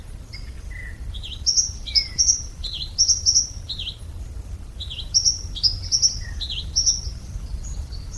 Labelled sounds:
Brown Gerygone (Gerygone mouki)
- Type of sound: call
- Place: Mt Glorious, Australia
- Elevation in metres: 200
- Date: 2010-06-01 11:30